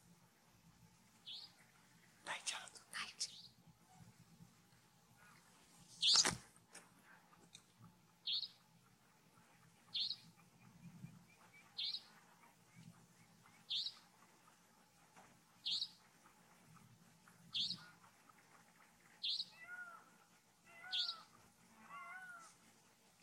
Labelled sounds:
Savanna Nightjar (Caprimulgus affinis)
- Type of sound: call